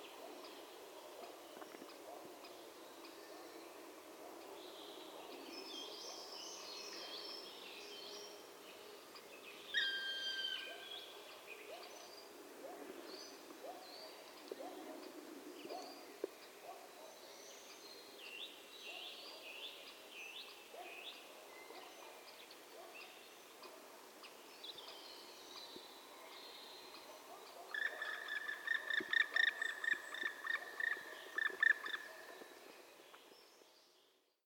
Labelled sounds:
Black Woodpecker (Dryocopus martius)